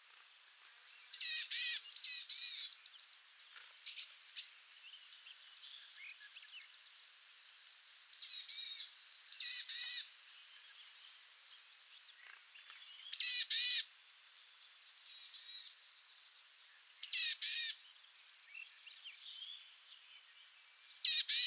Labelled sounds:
Boreal Chickadee (Poecile hudsonicus)
- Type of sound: call